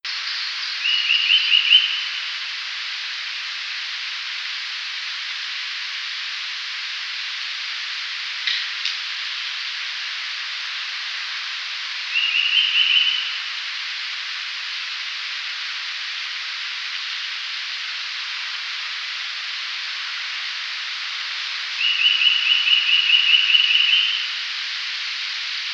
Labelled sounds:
Eurasian Nuthatch (Sitta europaea)
- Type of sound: call
- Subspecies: asiatica
- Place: Baikal Ringing Station, Tankhoy, Irkutsk, Russian Federation
- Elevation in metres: 440
- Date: 2018-06-09 14:32